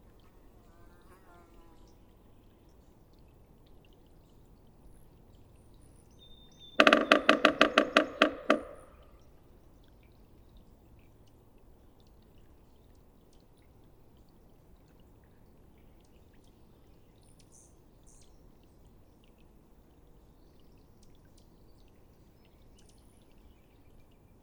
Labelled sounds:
Red-breasted Sapsucker (Sphyrapicus ruber)
- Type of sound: drumming